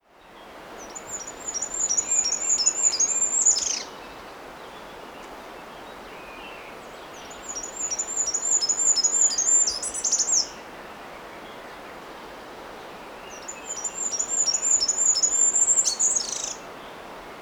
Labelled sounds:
Goldcrest (Regulus regulus)
- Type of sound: song
- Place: Trizac, Cantal, Auvergne-Rhône-Alpes, France
- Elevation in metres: 1000
- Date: 2017-05-22 13:00